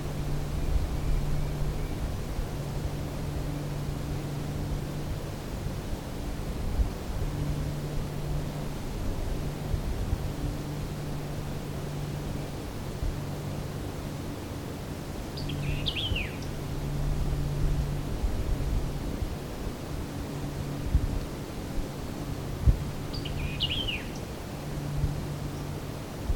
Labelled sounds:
White-eyed Vireo (Vireo griseus)
- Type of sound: song